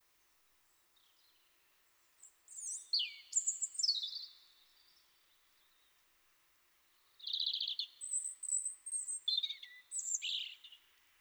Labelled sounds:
European Robin (Erithacus rubecula)
- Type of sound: imitation, song
- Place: Rue du Gaz Landerneau, Finistère, Bretagne, France
- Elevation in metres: 10
- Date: 2024-01-18 07:02
- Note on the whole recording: mimicry song thrush, greenfinch, blackcap